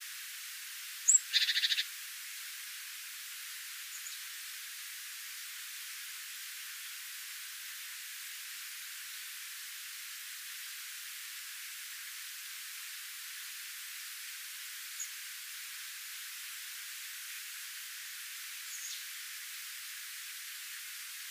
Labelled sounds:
Marsh Tit (Poecile palustris)
- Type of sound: alarm call, call
- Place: Siebentischwald, Augsburg, Bavarian Swabia, Bavaria, Germany
- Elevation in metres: 500
- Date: 2014-12-16 10:00
- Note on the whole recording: "call & soft call while feeding & alarm call" --- Great Tit: " the first 30 seconds " - in mixed forest -- sound was trapped